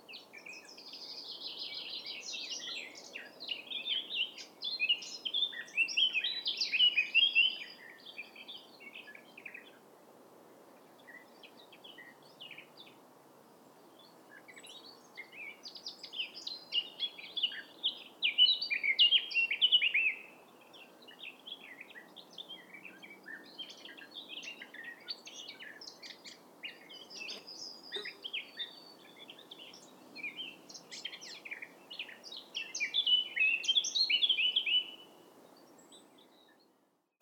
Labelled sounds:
Eurasian Blackcap (Sylvia atricapilla)
- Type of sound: song